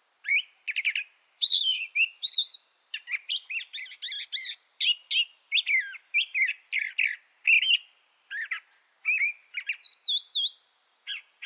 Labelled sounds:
Crissal Thrasher (Toxostoma crissale)
- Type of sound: song